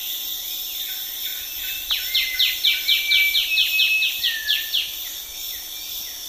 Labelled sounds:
Sooty-capped Babbler (Malacopteron affine)
- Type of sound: song
- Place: Taman Negara, Sungai Relau, Merapoh, Pahang, Malaysia
- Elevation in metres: 180
- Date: 2014-06-27 08:00